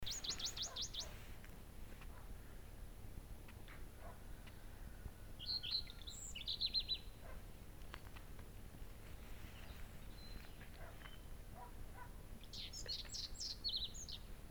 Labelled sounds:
Common Redstart (Phoenicurus phoenicurus)
- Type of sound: song
- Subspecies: samamisicus
- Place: Tbilisi, Didi digomi, Kvemo Kartli, Georgia
- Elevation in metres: 850
- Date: 2011-04-18 06:30